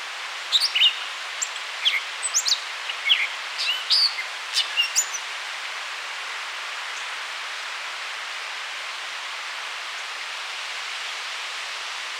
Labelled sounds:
Grey Catbird (Dumetella carolinensis)
- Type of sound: song